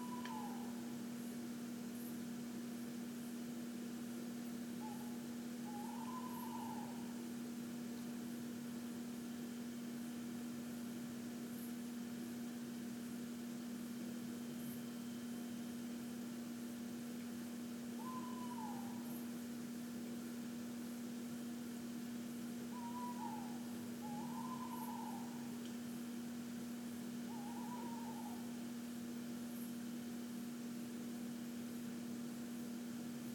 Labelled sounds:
Tawny Owl (Strix aluco)